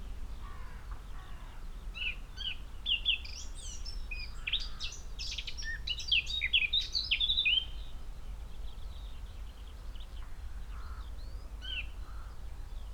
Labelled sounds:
Eurasian Blackcap (Sylvia atricapilla)
- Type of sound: song